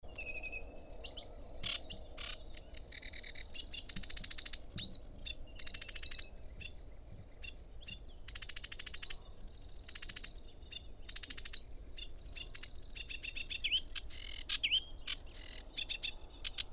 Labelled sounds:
Sedge Warbler (Acrocephalus schoenobaenus)
- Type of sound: song
- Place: Mariestad Municipality, Västra Götalands län, Sweden
- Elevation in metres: 50
- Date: 2019-06-04 23:30